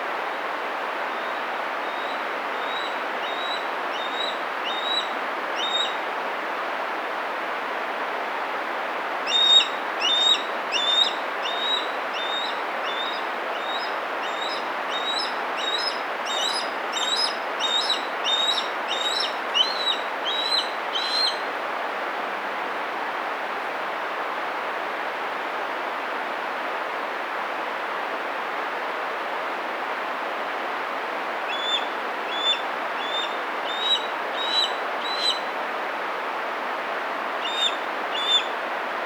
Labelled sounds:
Harris's Hawk (Parabuteo unicinctus)